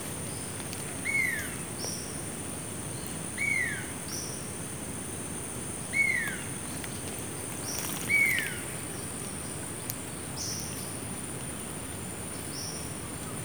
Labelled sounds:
Dusky-tailed Flatbill (Ramphotrigon fuscicauda)
- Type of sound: call
- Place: Laguna El Correo, Colombia
- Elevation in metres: 80
- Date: 2022-09-25 11:00